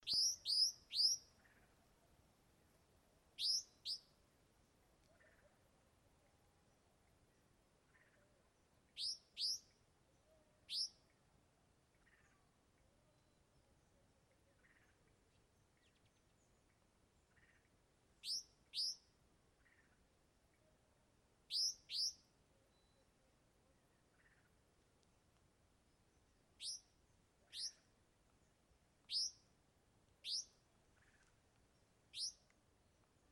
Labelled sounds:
Baglafecht Weaver (Ploceus baglafecht)
- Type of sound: song
- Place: Lake Naivasha National Park, Nakuru, Kenya
- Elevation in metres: 2100
- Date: 2014-12-08 18:30